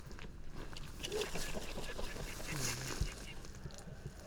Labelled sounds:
Black Vulture (Coragyps atratus)
- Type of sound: wing beat
- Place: San Augustin Etla, camino al bosque, Mexico
- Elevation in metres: 1900
- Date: 2021-01-02 08:00